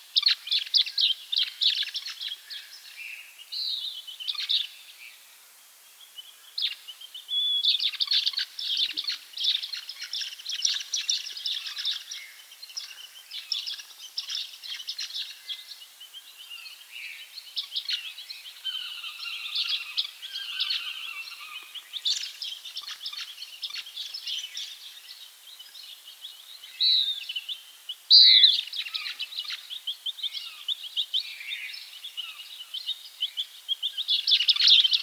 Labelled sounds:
Western Wood Pewee (Contopus sordidulus)